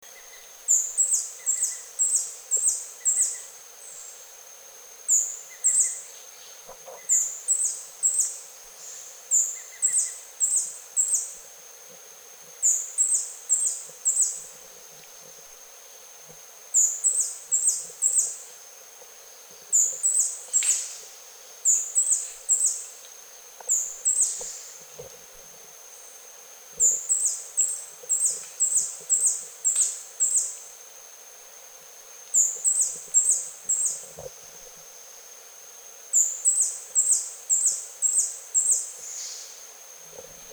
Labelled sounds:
White-chinned Sapphire (Chlorestes cyanus)
- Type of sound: song
- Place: Taquara - Belmonte, Bahia, Brazil
- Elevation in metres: 220
- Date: 2016-09-01 07:00
- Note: FCF01807 - Fonoteca Casa da Floresta